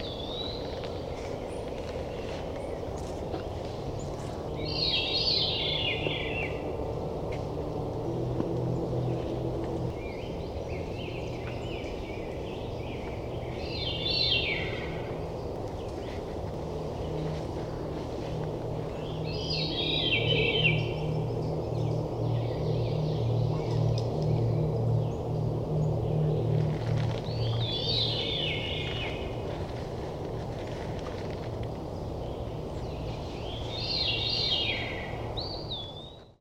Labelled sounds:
Veery (Catharus fuscescens)
- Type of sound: song